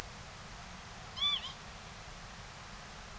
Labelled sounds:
Northern Lapwing (Vanellus vanellus)
- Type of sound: nocturnal flight call
- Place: Châlons-en-Champagne, Marne, Grand Est, France
- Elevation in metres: 80
- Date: 2020-11-05 02:00